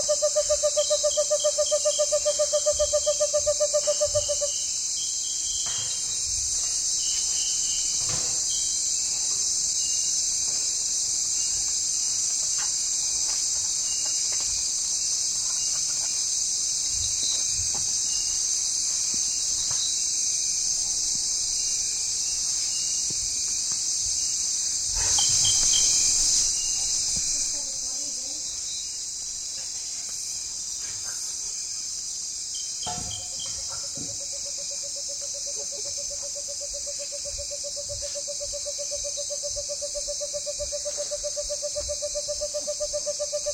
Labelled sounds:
Tawny-bellied Screech Owl (Megascops watsonii)